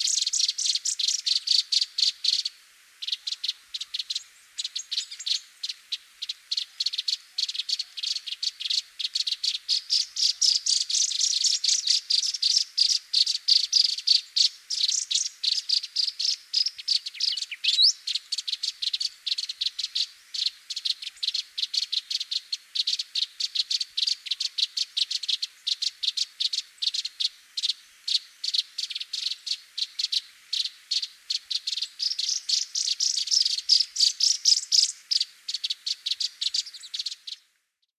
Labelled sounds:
Pale-legged Warbler (Myiothlypis signata)
- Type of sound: call